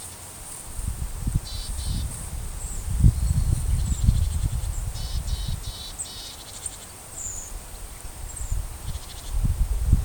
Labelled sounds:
Willow Tit (Poecile montanus)
- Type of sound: call
- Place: Arrondissement de Philippeville (near Philippeville), Namur, Wallonia, Belgium
- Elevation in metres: 180
- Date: 2023-10-22 15:42